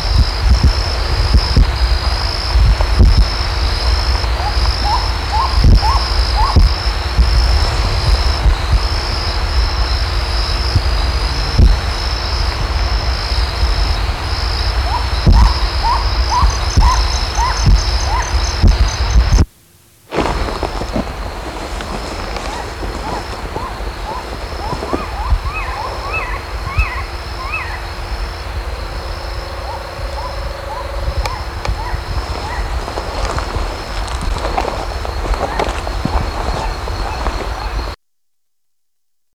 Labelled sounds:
West Peruvian Screech Owl (Megascops roboratus)
- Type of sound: call, song
- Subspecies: roboratus
- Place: Peru Tamborapa, Cajamarca, Peru
- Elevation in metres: 795
- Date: 2007-06-29 05:50